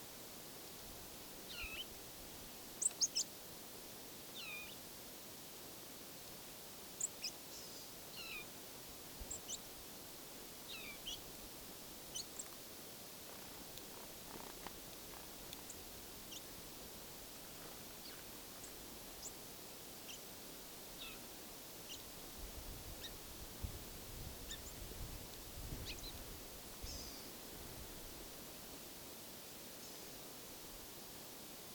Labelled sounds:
Blue-grey Gnatcatcher (Polioptila caerulea)
- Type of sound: call, song
- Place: Bear Canyon, Pryor Mountains, Carbon County, Montana, United States
- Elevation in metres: 1600
- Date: 2017-05-19 13:09